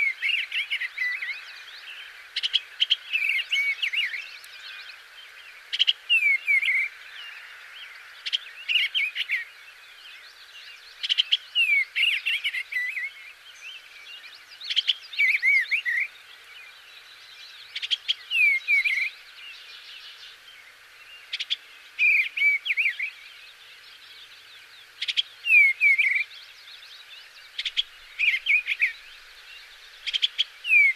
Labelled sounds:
Eastern Bluebird (Sialia sialis)
- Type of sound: dawn song